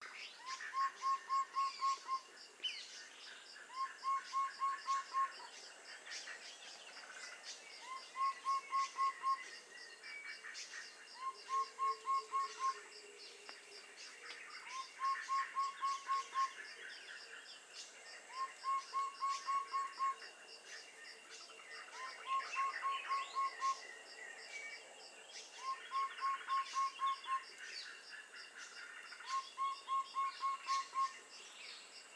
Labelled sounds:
White-spotted Flufftail (Sarothrura pulchra)
- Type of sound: song
- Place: Abrafo forest, Ghana
- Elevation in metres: 120
- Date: 2023-01-01 07:00